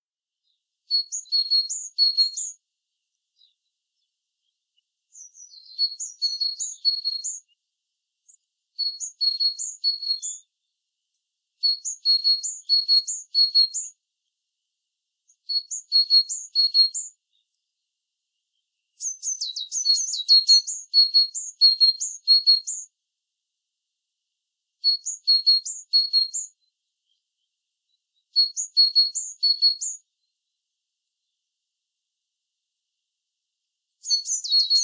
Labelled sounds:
Great Tit (Parus major)
- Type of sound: song
- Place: Albé, Bas-Rhin, Alsace, France
- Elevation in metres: 360
- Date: 2015-04-06 14:37